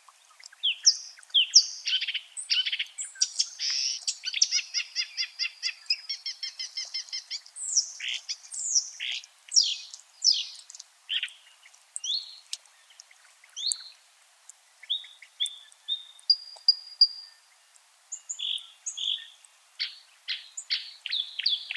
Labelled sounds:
Marsh Warbler (Acrocephalus palustris)
- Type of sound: song